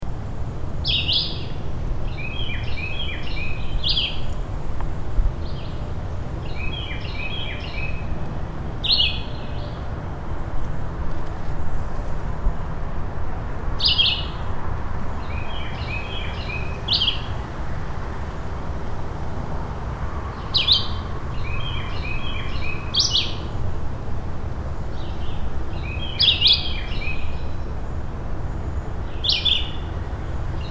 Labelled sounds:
Red-eyed Vireo (Vireo olivaceus)
- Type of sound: song
- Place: Overland Park Arboretum & Botanical Gardens, Johnson County, Kansas, United States
- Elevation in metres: 300
- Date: 2017-05-15 08:57
- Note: Relatively brief excerpt of natural song from bird working understory ground cover 10m from main paved path